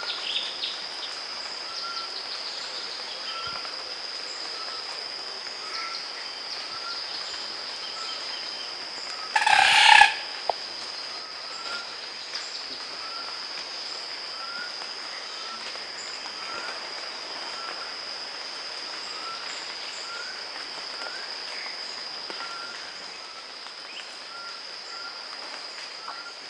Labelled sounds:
African Broadbill (Smithornis capensis)
- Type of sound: song